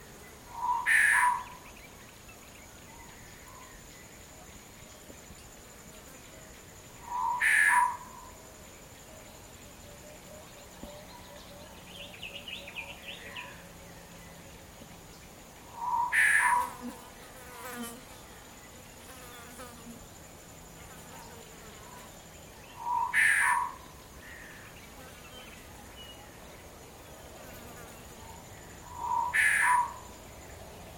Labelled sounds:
Tropical Boubou (Laniarius major)
- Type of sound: song
- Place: Mutulanganga area, Southern province, Zambia
- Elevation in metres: 440
- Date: 2019-01-06 06:00